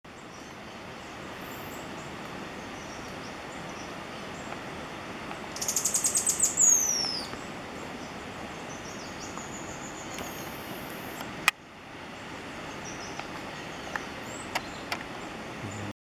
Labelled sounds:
Pacific Tuftedcheek (Pseudocolaptes johnsoni)
- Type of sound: song
- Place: Area natural el sutu Mistrato, Risaralda, Colombia
- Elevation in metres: 1700
- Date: 2013-07-18 11:00